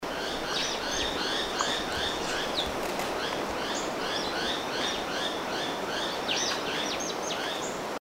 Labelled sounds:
Striated Laughingthrush (Grammatoptila striata)
- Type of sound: call
- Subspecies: sikkimensis
- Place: Wangdue Valley, Bhutan
- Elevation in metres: 1800
- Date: 2012-11-08 10:30